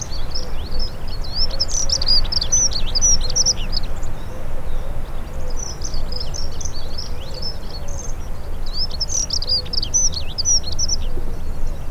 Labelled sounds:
Dunnock (Prunella modularis)
- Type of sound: song
- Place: Saint-Pierre-Quiberon, Morbihan, Bretagne, France
- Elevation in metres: 20
- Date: 2017-04-07 08:30
- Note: ME66/K6 Sennheiser + Zoom H4N